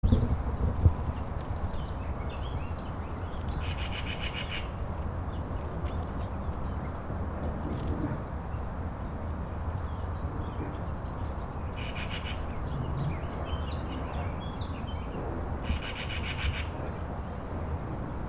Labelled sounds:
Eurasian Magpie (Pica pica)
- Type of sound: call
- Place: parque del alamillo, sevilla, andalucía, Spain
- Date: 2014-01-27